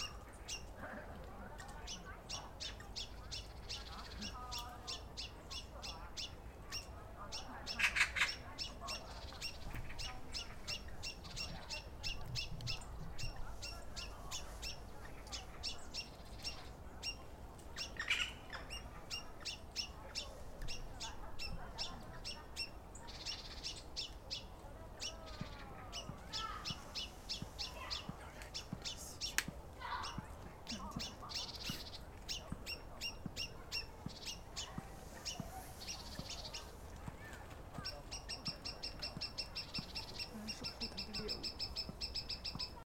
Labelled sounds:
Chinese Nuthatch (Sitta villosa)
- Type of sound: alarm call